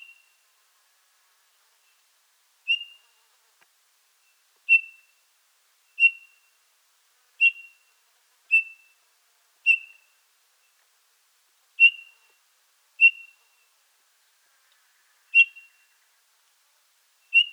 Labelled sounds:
Townsend's Solitaire (Myadestes townsendi)